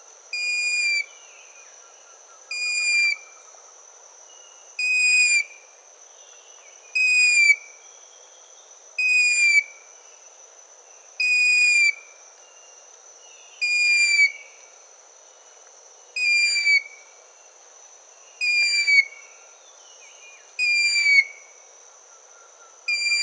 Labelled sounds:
Rufous-crowned Antpitta (Pittasoma rufopileatum)
- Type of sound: song
- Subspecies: rufopileatum
- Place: Pichincha: Mashpi Shungo Reserve 500 m NNW Mashpi Artisanal Chocolate Farm, Ecuador
- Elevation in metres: 650
- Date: 2017-09-27 08:30